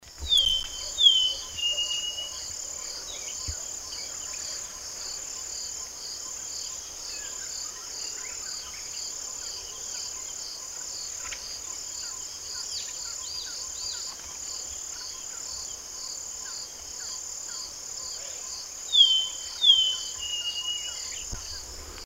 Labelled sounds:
Grey-headed Nigrita (Nigrita canicapillus)
- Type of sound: song
- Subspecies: canicapillus
- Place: Mount Cameroon, Cameroon
- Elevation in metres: 1150
- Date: 2012-03-27